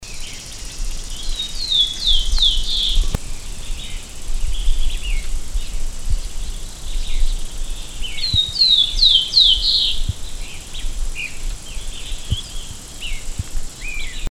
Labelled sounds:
Rufous-collared Sparrow (Zonotrichia capensis)
- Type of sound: song
- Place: San Carlos de Bariloche, Bariloche Department, Río Negro, Argentina
- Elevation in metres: 1600
- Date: 2004-12-26 08:00